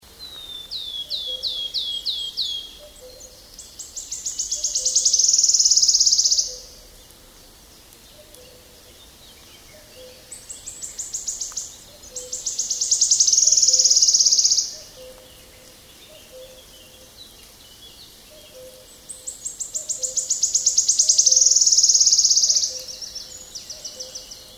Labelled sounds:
Wood Warbler (Phylloscopus sibilatrix)
- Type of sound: song
- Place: Vouillé, Vienne, Aquitaine-Limousin-Poitou-Charentes, France
- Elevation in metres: 140
- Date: 2016-05-16 08:00
- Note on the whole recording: Mixed forest. Mostly oaks and beeches in this plot. Song by an unpaired male : Long trill-song + piping-song. Not the same bird as that heard in XC341914